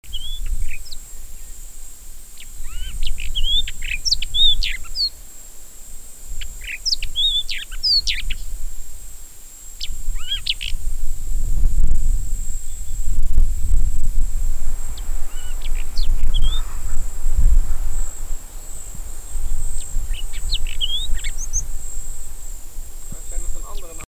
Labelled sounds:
Sabota Lark (Calendulauda sabota)
- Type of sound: song
- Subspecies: sabota
- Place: Access road to Oanob Dam, Rehoboth, Hardap, Namibia
- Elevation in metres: 1500
- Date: 2013-10-26 11:08
- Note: Windy conditions, and filtered for this. Bird in top a 6m high tree. Believed to be Sabota Lark, but do not know which subspecies this would be. I presume just the nominate race, but I have insufficient details about field characters. Photo is here on observado